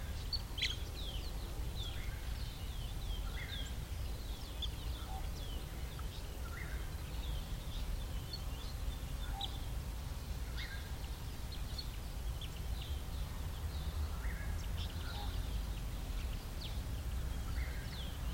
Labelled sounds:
Little Bee-eater (Merops pusillus)
- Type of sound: call
- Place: Graaff-Reinet, Eastern Cape, South Africa
- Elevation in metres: 800
- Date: 2014-08-15 09:30